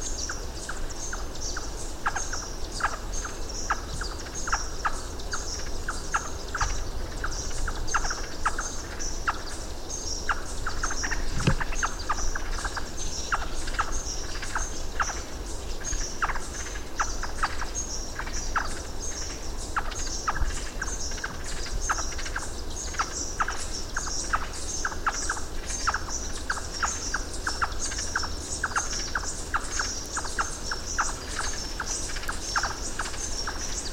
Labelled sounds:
Mountain Trogon (Trogon mexicanus)
- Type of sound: call